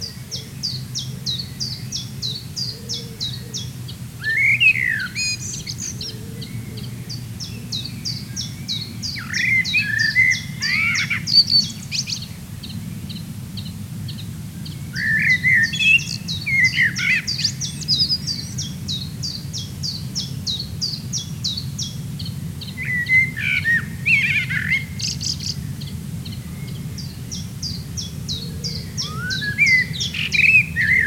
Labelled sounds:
Common Blackbird (Turdus merula)
- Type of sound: song